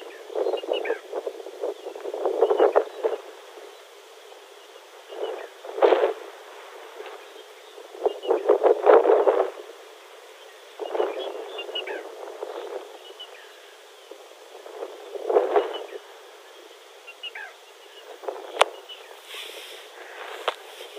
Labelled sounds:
Black Rail (Laterallus jamaicensis)
- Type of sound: call